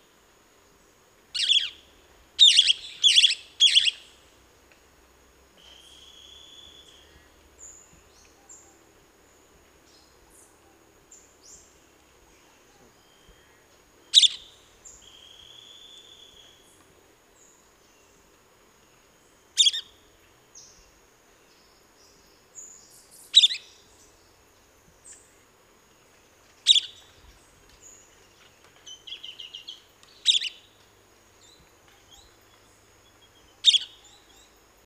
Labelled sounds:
Boat-billed Flycatcher (Megarynchus pitangua)
- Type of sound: call